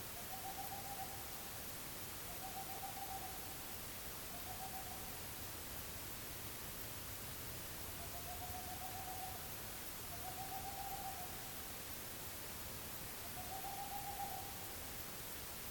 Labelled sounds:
Boreal Owl (Aegolius funereus)